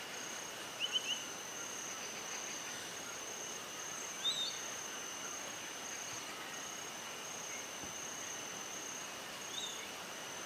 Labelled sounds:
Piratic Flycatcher (Legatus leucophaius)
- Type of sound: call, song
- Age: adult
- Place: Fazenda São Miguel, Itajá, Goiás, Brazil
- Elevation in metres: 550
- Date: 2023-10-20 6:09
- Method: in the hand